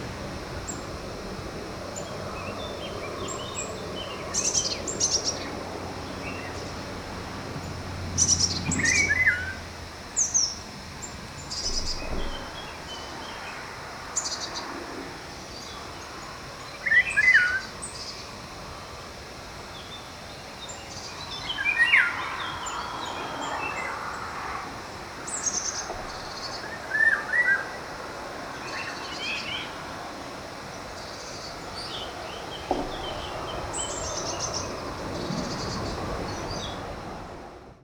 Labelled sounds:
Eurasian Blue Tit (Cyanistes caeruleus)
- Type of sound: call